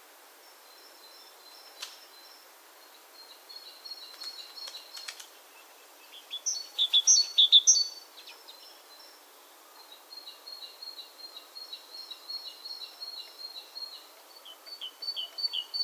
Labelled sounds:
Great Tit (Parus major)
- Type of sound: song